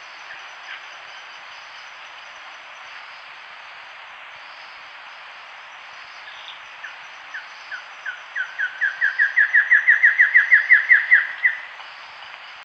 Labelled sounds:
Buff-throated Woodcreeper (Xiphorhynchus guttatus)
- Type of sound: song